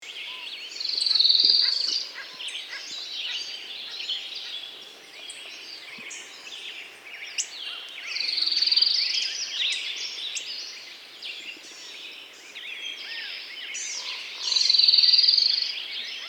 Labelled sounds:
Orange-crowned Warbler (Leiothlypis celata)
- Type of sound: song
- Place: Garberville, Humboldt County, California, United States
- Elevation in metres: 160
- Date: 2014-05-17 06:21